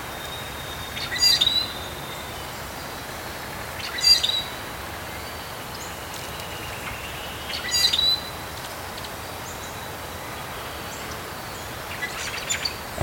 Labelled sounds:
Rusty Blackbird (Euphagus carolinus)
- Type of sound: song